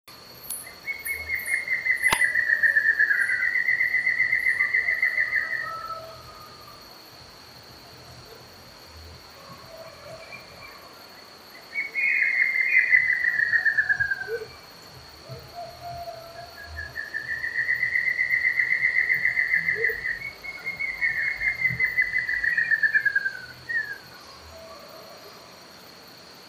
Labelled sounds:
Buff-throated Woodcreeper (Xiphorhynchus guttatus)
- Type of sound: song
- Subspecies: guttatoides
- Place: Goiânia, Goiás, Fazenda Lageado, Brazil
- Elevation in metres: 750
- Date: 2017-11-15 05:10